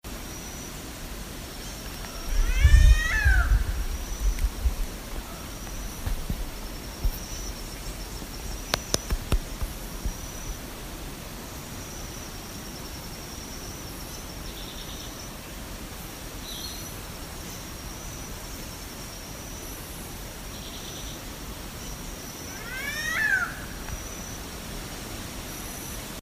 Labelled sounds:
Grey-headed Kite (Leptodon cayanensis)
- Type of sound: call
- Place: Parque Provincial Cruce Caballero, San Pedro, Misiones, Argentina
- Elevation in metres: 650
- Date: 2016-12-14 13:00
- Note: About 80ft away, halfway up a large Araucaria. Amplified with Audacity